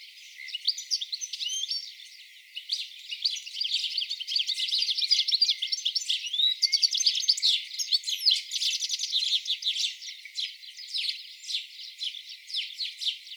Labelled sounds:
European Goldfinch (Carduelis carduelis)
- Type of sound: song
- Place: Gedser, Danmarksgade, Denmark
- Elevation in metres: 8
- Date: 2017-05-19 06:32
- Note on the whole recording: Low frequency cut away due to noise - using Audition. Cut out from a long sequence of passive recording (recorder left to record while undertaking various other things in garden). Background species also includes Passer sp./spp